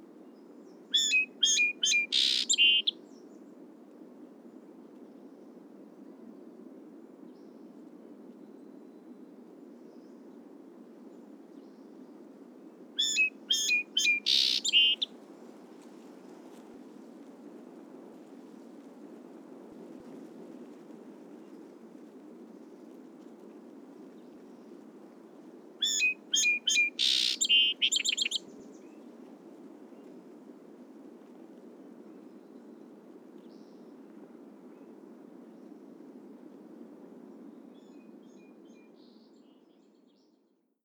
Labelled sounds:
Song Sparrow (Melospiza melodia)
- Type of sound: song